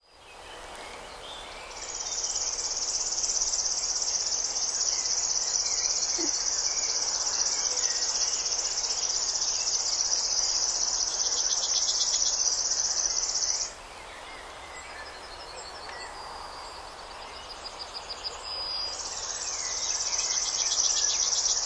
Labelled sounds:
River Warbler (Locustella fluviatilis)
- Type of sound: song
- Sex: male
- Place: Gmina Milicz (near Milicz), milicki, Województwo dolnośląskie, Poland
- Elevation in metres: 140
- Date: 2015-05-15 16:43